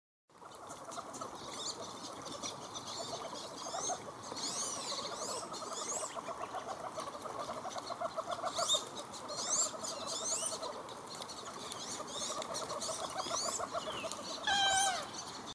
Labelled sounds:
Wood Duck (Aix sponsa)
- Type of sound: call
- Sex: female, male
- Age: adult
- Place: Vancouver Island (near Victoria), Capital, British Columbia, Canada
- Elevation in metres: 60
- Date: 2021-10-10 18:30
- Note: Females: quiet chatter; males: high-pitched rising whistles; single loud shriek at the end - female, I think